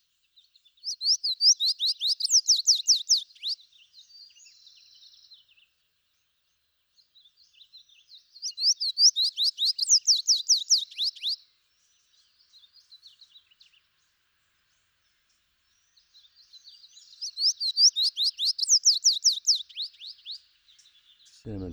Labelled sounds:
Cinnamon-rumped Seedeater (Sporophila torqueola)
- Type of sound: song